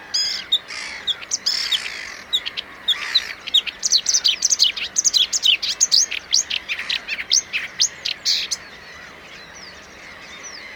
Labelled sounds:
Marsh Warbler (Acrocephalus palustris)
- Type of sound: song